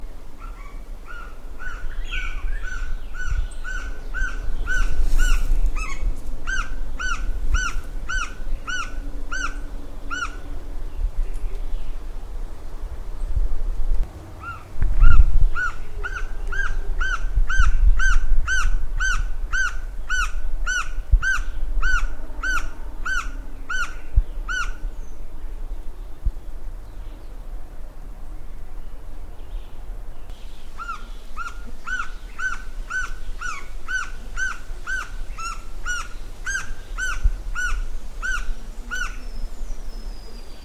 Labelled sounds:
Green-barred Woodpecker (Colaptes melanochloros)
- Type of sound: song
- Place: Estação Ecológica Mata Preta, Abelardo Luz, Santa Catarina, Brazil
- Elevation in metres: 950
- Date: 2013-10-28 08:00